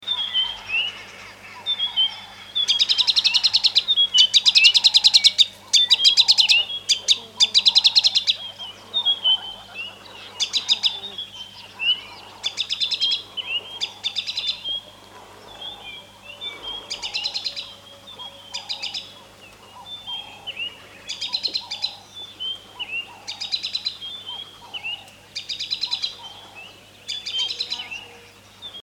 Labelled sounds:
Marico Sunbird (Cinnyris mariquensis)
- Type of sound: call
- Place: Hoedspruit, South Africa
- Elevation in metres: 550
- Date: 2020-04-19 07:30